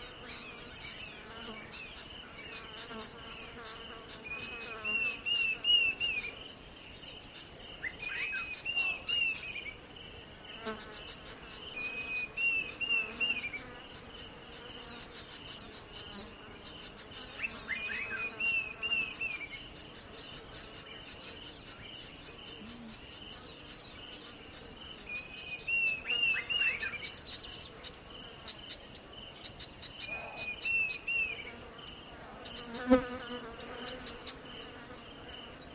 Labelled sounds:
Diederik Cuckoo (Chrysococcyx caprius)
- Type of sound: song